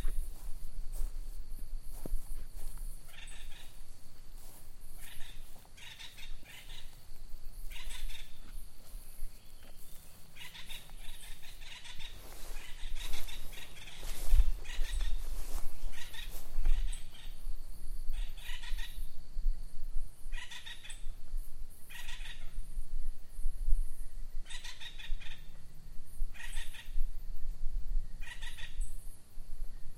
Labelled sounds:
Acorn Woodpecker (Melanerpes formicivorus)